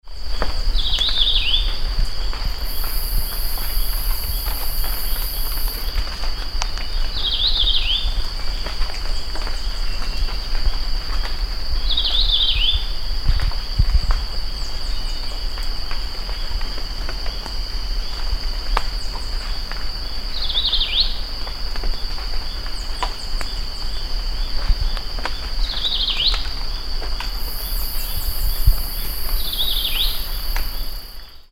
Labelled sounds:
Rufous-naped Greenlet (Pachysylvia semibrunnea)
- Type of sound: song
- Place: RNA Arrierito Antioqueño, Anorí, Antioquia, Colombia
- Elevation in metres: 1400
- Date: 2010-01-27 6:40